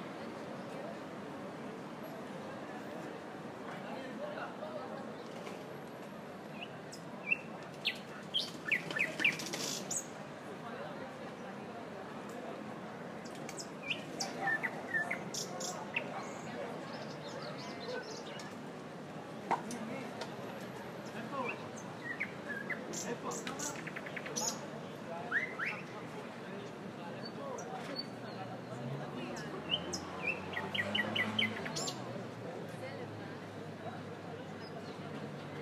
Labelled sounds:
Thrush Nightingale (Luscinia luscinia)
- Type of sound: song